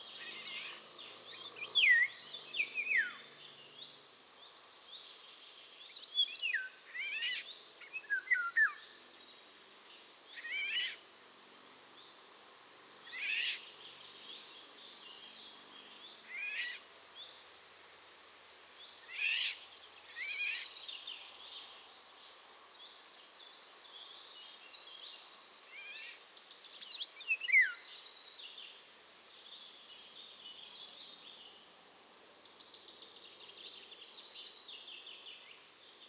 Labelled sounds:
Eurasian Golden Oriole (Oriolus oriolus)
- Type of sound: call, song
- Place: Les Bréviaires, Yvelines, Île-de-France, France
- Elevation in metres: 170
- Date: 2020-05-22 05:30